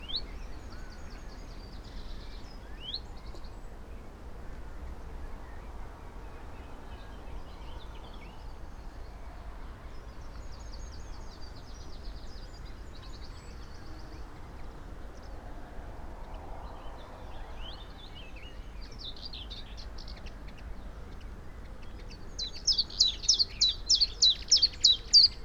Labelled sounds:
Common Chiffchaff (Phylloscopus collybita)
- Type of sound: call, song
- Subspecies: collybita
- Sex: male
- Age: adult
- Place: Ryedale District (near Helperthorpe), North Yorkshire, England, United Kingdom
- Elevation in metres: 80
- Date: 2022-05-26 05:15
- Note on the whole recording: Chiffchaff song ... call ... xlr SASS on tripod to Zoom H5 ... unattended time edited extended recording ... background noise ... both birds present near nest site ... mainly the male ... the female more distant and fainter ... the male often visiting a song post some 200m away ... ish